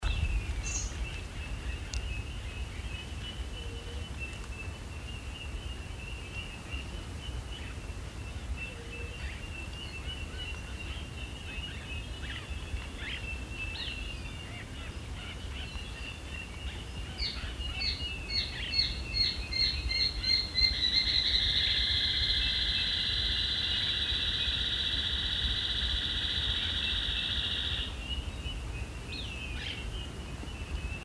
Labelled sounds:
Brown-rumped Tapaculo (Scytalopus latebricola)
- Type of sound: call, song
- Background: unidentified parrot (calls)
- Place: Magdalena: San Lorenzo ridge, Sierra Nevada de Santa Marta, Colombia
- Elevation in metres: 2600
- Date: 2007-02-12 06:30
- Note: Humid forest. Krabbe (2008) cut 6. Tape reference: A 52-57